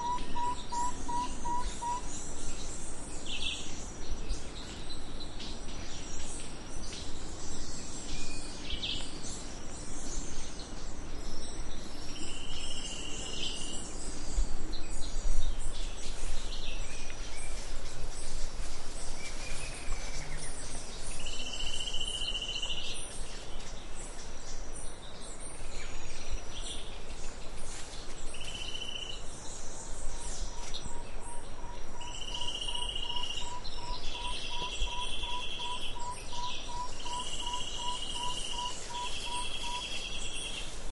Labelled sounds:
Spotted Bamboowren (Psilorhamphus guttatus)
- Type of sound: song